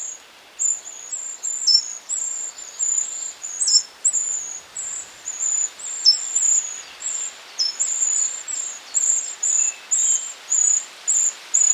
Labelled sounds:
Short-toed Treecreeper (Certhia brachydactyla)
- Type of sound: begging call